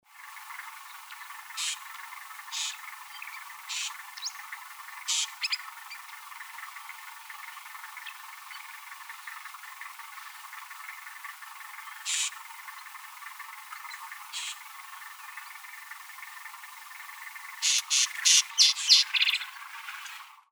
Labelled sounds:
Rattling Cisticola (Cisticola chiniana)
- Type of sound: call
- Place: Murchison Falls National Park, Acholl District, Uganda
- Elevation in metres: 700
- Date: 2015-03-11 08:10
- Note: Habitat: grassland, acacia savanna